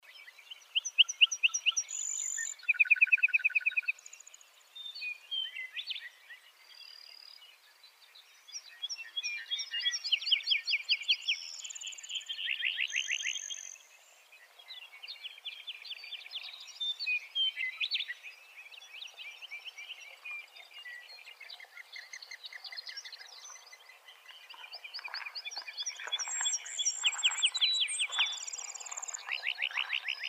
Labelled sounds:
Lark Bunting (Calamospiza melanocorys)
- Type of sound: flight song, song
- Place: Pawnee National Grassland, Colorado, United States
- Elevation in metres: 1500
- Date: 2014-06-04 06:50
- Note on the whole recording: Sixth recording location for this species this morning; multiple individuals; most flight songs